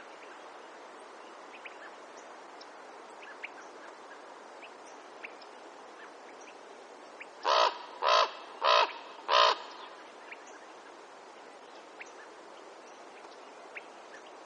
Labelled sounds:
Northern Raven (Corvus corax)
- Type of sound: call